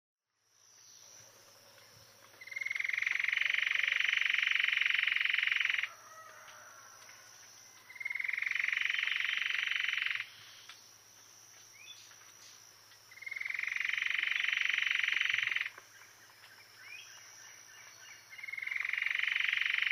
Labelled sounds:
Cherrie's Antwren (Myrmotherula cherriei)